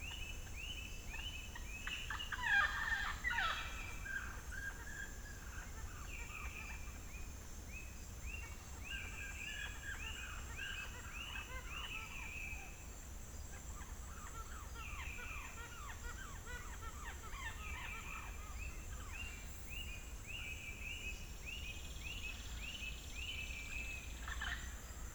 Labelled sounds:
Southern Mealy Amazon (Amazona farinosa)
- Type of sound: song